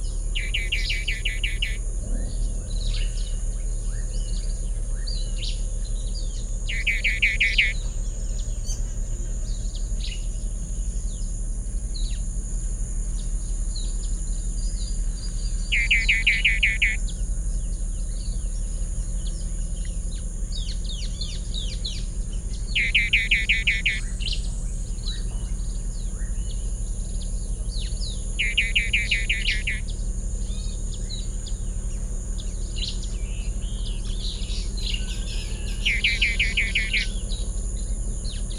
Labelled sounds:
Mangrove Vireo (Vireo pallens)
- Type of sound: call